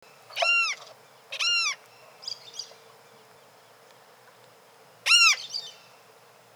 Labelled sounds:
Large-billed Tern (Phaetusa simplex)
- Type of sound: flight call
- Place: Iturama, Iturama, Minas Gerais, Brazil
- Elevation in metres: 480
- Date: 2021-03-18 07:00